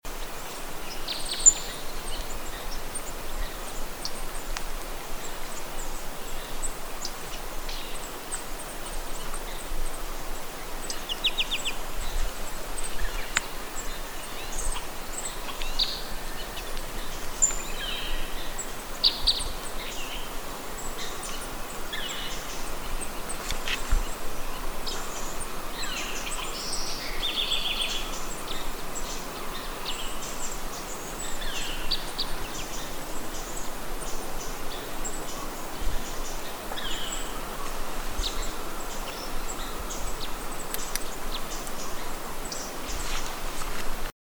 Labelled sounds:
Red Crossbill (Loxia curvirostra)
- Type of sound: flight call
- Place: Rocky Point Bird Observatory, Metchosin, Vancouver Island, BC, Canada
- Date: 2012-09-01 07:25